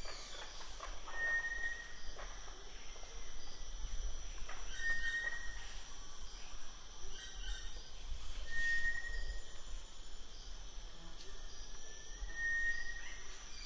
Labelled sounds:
Bartlett's Tinamou (Crypturellus bartletti)
- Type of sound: song